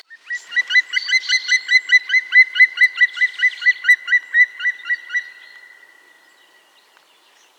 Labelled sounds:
Black Woodpecker (Dryocopus martius)
- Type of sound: song
- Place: Forêt Domaniale des Trois Pignons (near Arbonne-la-Forêt), Seine-et-Marne, Île-de-France, France
- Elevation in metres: 70
- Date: 2019-02-23 08:00